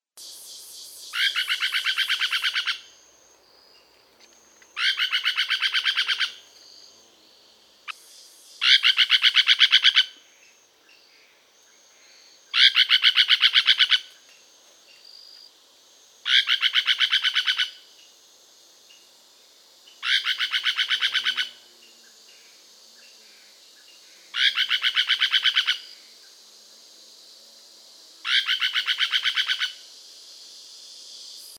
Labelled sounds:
Para Foliage-gleaner (Automolus paraensis)
- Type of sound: song